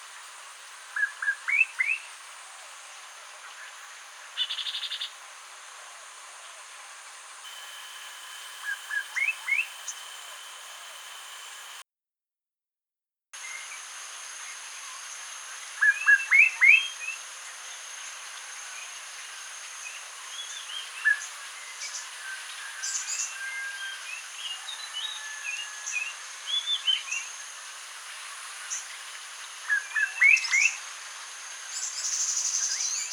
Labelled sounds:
Chestnut-capped Babbler (Timalia pileata)
- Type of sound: duet
- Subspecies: pileata
- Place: Tegenungan, Sukawati, Gianyar Regency, Bali, Indonesia
- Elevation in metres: 70
- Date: 2022-02-13 08:30
- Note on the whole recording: Normalised, 24dB low pass at 1kHz. In pandanus field